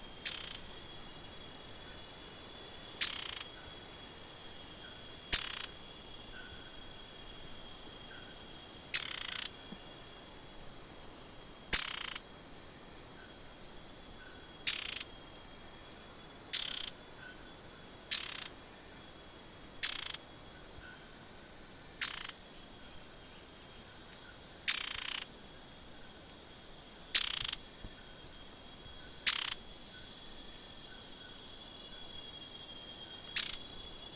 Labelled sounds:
Rufous-capped Spinetail (Synallaxis ruficapilla)
- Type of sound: call
- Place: Rio Bonito de Baixo - Nova Friburgo - RJ, Brazil
- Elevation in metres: 850
- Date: 2017-02-06 08:45